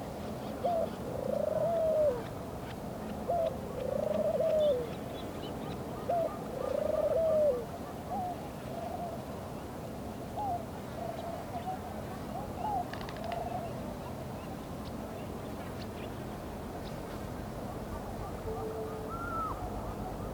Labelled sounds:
Scissor-tailed Kite (Chelictinia riocourii)